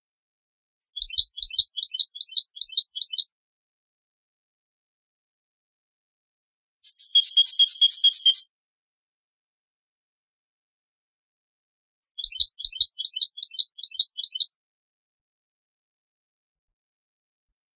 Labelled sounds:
European Goldfinch (Carduelis carduelis)
- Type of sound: song